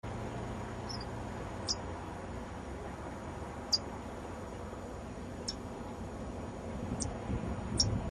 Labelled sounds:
White-rumped Sandpiper (Calidris fuscicollis)
- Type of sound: call
- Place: Laguna José Ignacio, Uruguay
- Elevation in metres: 00
- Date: 2009-02-20 17:15